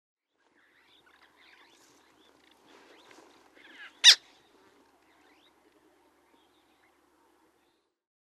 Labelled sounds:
Stresemann's Bushcrow (Zavattariornis stresemanni)
- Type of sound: call
- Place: South of Yabello, Ethiopia
- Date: 2015-12-15 18:00